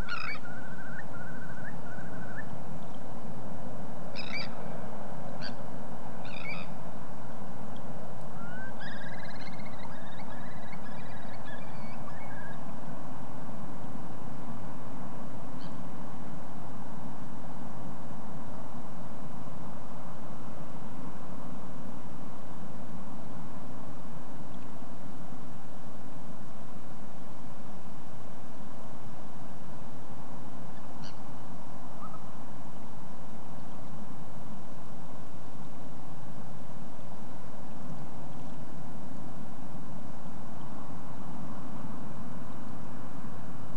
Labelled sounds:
Sandwich Tern (Thalasseus sandvicensis)
- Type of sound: nocturnal flight call